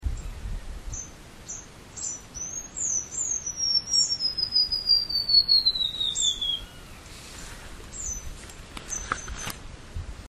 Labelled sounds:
White-rimmed Warbler (Myiothlypis leucoblephara)
- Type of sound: call, song
- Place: PARNA da Lagoa do Peixe, Tavares, Rio Grande do Sul, Brazil
- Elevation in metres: 0
- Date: 2011-09-22 10:30